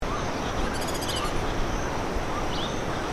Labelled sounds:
Apical Flycatcher (Myiarchus apicalis)
- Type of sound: song
- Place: Sabanalarga, Antioquia, Colombia
- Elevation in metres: 750
- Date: 2017-06-18 08:00
- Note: Same male as XC405882. Fifth cut , 2 and 34 minutes after fourth cut